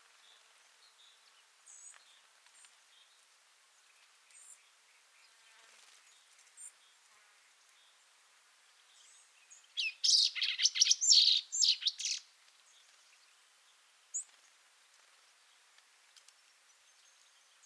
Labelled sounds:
Green-tailed Towhee (Pipilo chlorurus)
- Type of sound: song